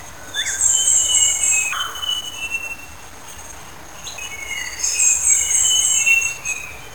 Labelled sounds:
Orange-bellied Flowerpecker (Dicaeum trigonostigma)
- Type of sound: song
- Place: Johor (near Mersing), Johor, Malaysia
- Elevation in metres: 0
- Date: 2017-08-19 08:32